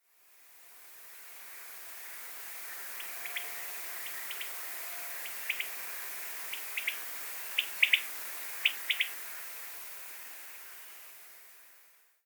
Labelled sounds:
Common Quail (Coturnix coturnix)
- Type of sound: flight call, nocturnal flight call
- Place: Arnhem, Arnhem, Gelderland, Netherlands
- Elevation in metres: 10
- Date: 2019-06-24 02:46